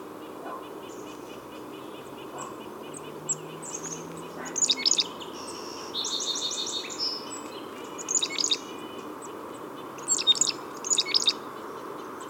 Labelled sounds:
Black-capped Chickadee (Poecile atricapillus)
- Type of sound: call